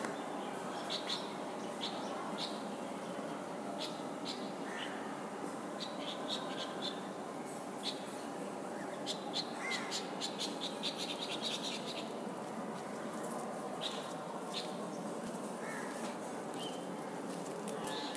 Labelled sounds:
Chestnut-tailed Starling (Sturnia malabarica)
- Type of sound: flight call, song
- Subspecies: malabarica
- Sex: male
- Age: adult
- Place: (My House)Kolkata, Kolkata, West Bengal, India
- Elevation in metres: 10
- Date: 2022-05-03 16:49
- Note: Flight call. Habitat: a small pond with concrete banks surround by a few trees between 2-3 apartments. Very social bird and allows close encroachment. Not weary of humans